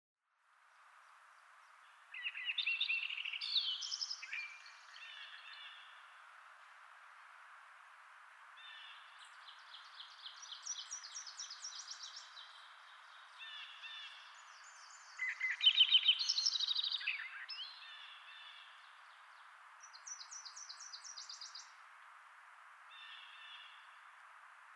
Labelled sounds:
Lincoln's Sparrow (Melospiza lincolnii)
- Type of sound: song
- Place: Huron National Forest, near Mio, Michigan, United States
- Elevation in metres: 360
- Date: 2011-05-16 07:50